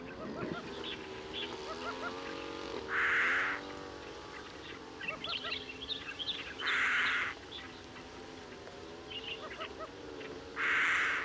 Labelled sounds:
Eurasian Hoopoe (Upupa epops)
- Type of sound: call
- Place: Dongyin Vegetable garden, Taiwan
- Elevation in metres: 20
- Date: 2021-04-16 11:00
- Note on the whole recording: Two types of calls were included: the "co-co-co" three-note, short, light sound, and another coarse "Ahhhh-" calls